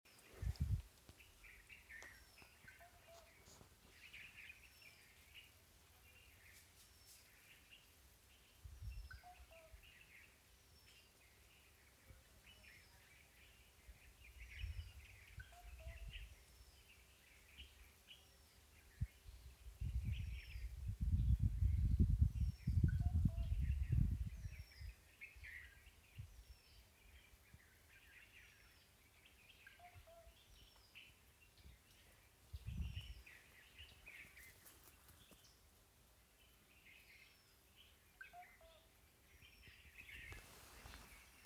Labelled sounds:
Rufous Treepie (Dendrocitta vagabunda)
- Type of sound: song
- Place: Bija Kheri, Hoshangabad, Madhya Pradesh, India
- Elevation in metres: 380
- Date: 2019-01-11 02:30